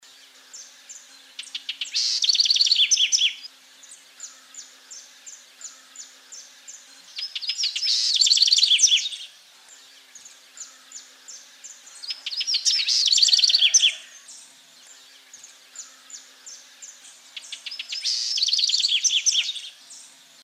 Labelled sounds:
House Wren (Troglodytes aedon)
- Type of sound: song
- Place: Samaipata, Santa Cruz, Bolivia
- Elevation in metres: 1660
- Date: 2021-02-18 05:31
- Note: DCB 820-6b